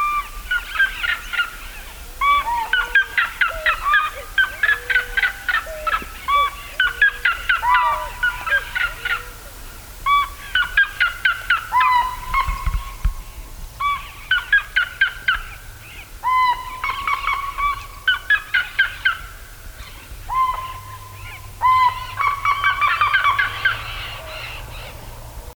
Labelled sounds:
Black-legged Seriema (Chunga burmeisteri)